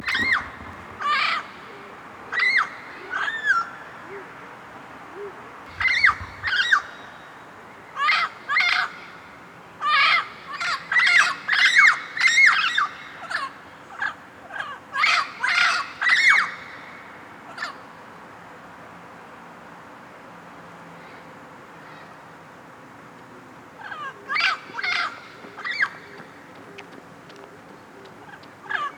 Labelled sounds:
Yellow-headed Amazon (Amazona oratrix)
- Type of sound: call
- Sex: female, male
- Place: Stuttgart, Unterer Schlossgarten, Baden-Württemberg, Germany
- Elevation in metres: 220
- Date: 2018-07-15 07:23
- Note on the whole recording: Penelope & Beppo are back in their territory. They still show impressing behaviour despite the fact that Mimi & Rodolfo are no longer here. Cut out some handling noise. High-pass filter 200 Hz 12 dB. "Swabian" Yellow-headed Amazon (Amazona oratrix) in Stuttgart / Germany